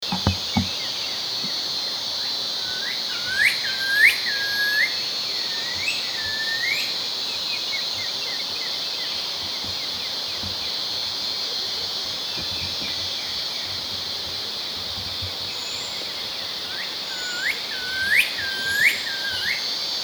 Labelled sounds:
Northern Barred Woodcreeper (Dendrocolaptes sanctithomae)
- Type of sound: song
- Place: Parque Nacional Cerro Azul Meámbar, Honduras
- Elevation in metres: 1600
- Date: 2015-04-24 06:00
- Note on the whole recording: Usé Scientific Filter (250), grabación normalizada a -3 db